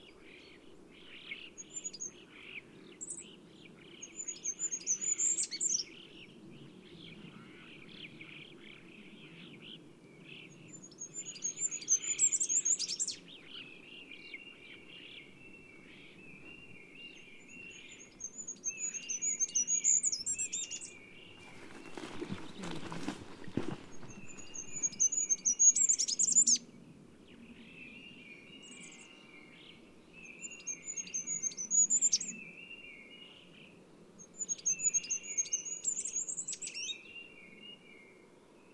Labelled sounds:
Goldcrest (Regulus regulus)
- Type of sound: song